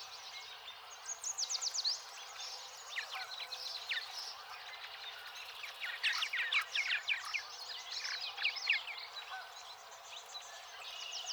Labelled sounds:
Purple Martin (Progne subis)
- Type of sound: song